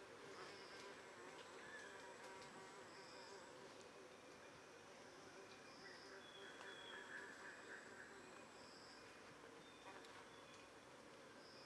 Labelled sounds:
Capuchin Babbler (Turdoides atripennis)
- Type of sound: song